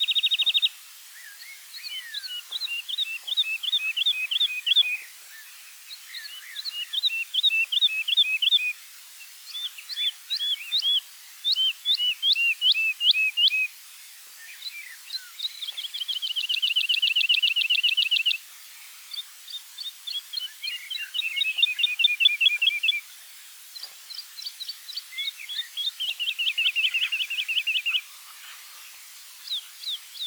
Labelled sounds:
Woodlark (Lullula arborea)
- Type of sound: song